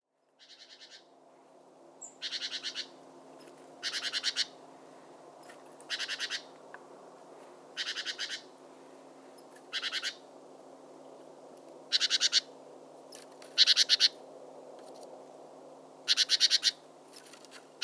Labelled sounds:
Great Tit (Parus major)
- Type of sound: call
- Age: adult
- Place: Måsalycke mosse, Simrishamn Municipality, Skåne County, Sweden
- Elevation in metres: 110
- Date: 2024-03-08 14:30
- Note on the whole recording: Audacity: Highpass + normalization. Spruce forest